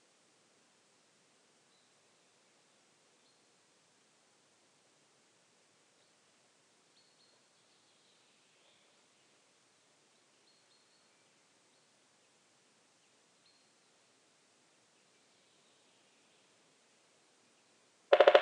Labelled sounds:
Eurasian Three-toed Woodpecker (Picoides tridactylus)
- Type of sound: drumming